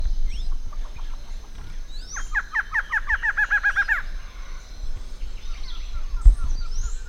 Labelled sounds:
Barred Antshrike (Thamnophilus doliatus)
- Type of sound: song
- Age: adult
- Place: Arca de Israel, Federico Roman, Pando Department, Bolivia
- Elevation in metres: 140
- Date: 2021-08-24 07:36